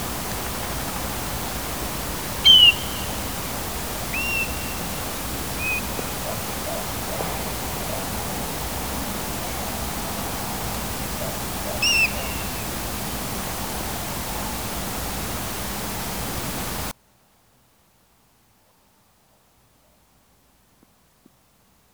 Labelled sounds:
European Golden Plover (Pluvialis apricaria)
- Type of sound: call